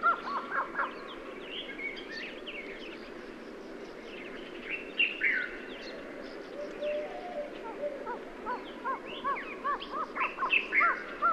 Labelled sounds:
Arabian Partridge (Alectoris melanocephala)